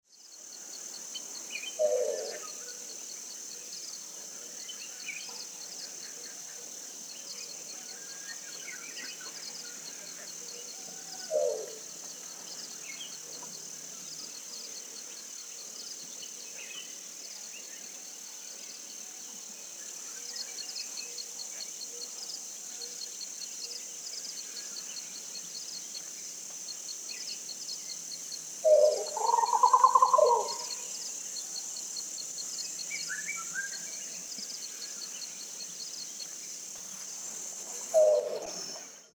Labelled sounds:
Great Blue Turaco (Corythaeola cristata)
- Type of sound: call
- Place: Sempaya, Semuliki National Park, Bundibugyo, Western Region, Uganda
- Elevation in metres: 700
- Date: 2015-03-07 06:34
- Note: Two individuals calling from the highest trees. Habitat: secondary evergreen forest, field